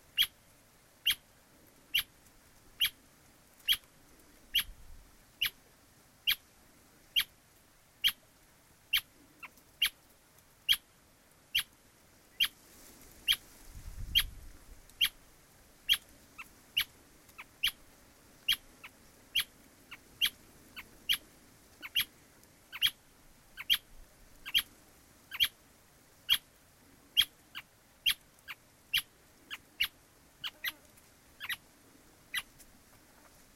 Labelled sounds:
Brasilia Tapaculo (Scytalopus novacapitalis)
- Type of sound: song